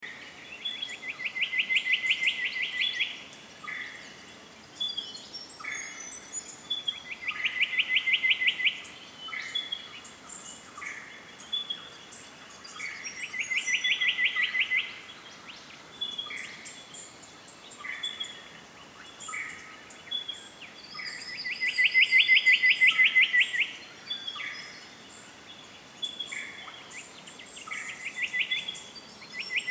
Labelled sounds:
White-throated Treecreeper (Cormobates leucophaea)
- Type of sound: song
- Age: adult
- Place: Bilpin, Hawkesbury City Council, New South Wales, Australia
- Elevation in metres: 420
- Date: 2020-09-17 06:30